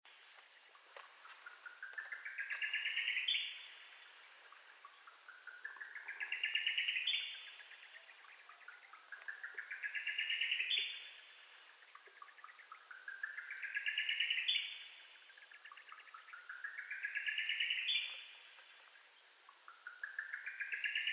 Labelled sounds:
Buff-collared Nightjar (Antrostomus ridgwayi)
- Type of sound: song
- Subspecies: ridgwayi
- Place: Cañón Cieneguilla, Alamos, Sonora, MX, Mexico
- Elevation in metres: 400
- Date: 2018-05-14 04:39